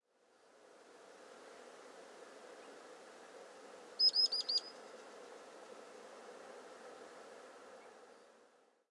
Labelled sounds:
Common Sandpiper (Actitis hypoleucos)
- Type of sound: nocturnal flight call
- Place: Landsort, Nynäshamn Municipality, Stockholms län, Sweden
- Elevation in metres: 10
- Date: 2022-05-16 01:00